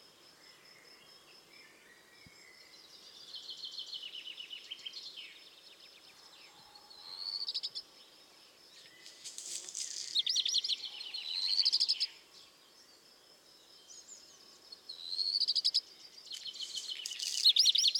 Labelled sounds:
Black Redstart (Phoenicurus ochruros)
- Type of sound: song